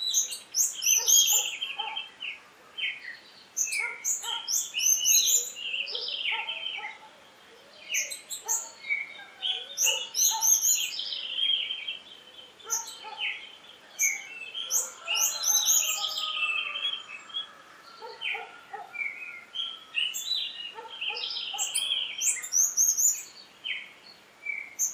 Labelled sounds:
Crowned Slaty Flycatcher (Griseotyrannus aurantioatrocristatus)
- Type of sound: song